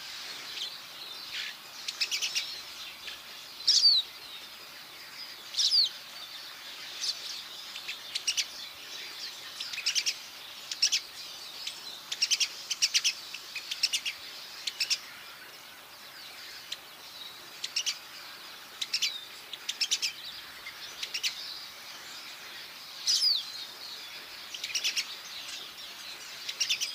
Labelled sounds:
Pine Siskin (Spinus pinus)
- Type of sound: call